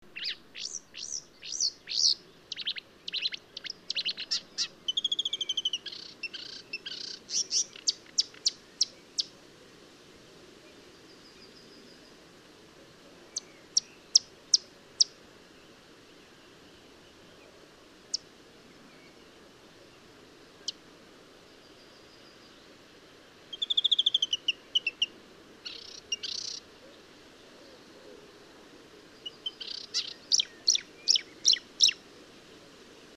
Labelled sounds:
Marsh Warbler (Acrocephalus palustris)
- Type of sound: song
- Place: Kerzers FR, Switzerland
- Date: 2007-05-27